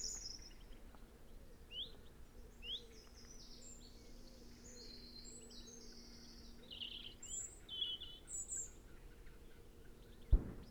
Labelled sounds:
European Robin (Erithacus rubecula)
- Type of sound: song
- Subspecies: melophilus
- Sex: male
- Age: adult
- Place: Ryedale District (near West Lutton), North Yorkshire, England, United Kingdom
- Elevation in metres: 100
- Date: 2022-04-17 06:54
- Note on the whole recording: Robin song ... not edited ...background noise